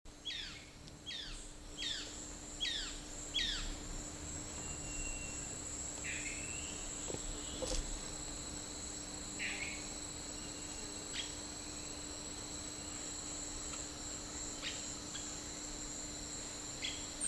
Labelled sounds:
Ochre-bellied Flycatcher (Mionectes oleagineus)
- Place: PNN Chiribiquete, cunaré- Amú, Colombia
- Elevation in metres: 350
- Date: 2001-01-02